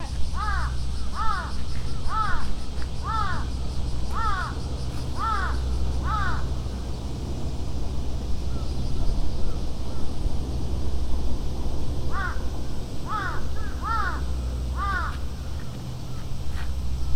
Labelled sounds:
Large-billed Crow (Corvus macrorhynchos)
- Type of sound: call
- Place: Osaka Catsle Park, Osaka Prefecture, Japan
- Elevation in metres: 10
- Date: 2019-07-28 11:50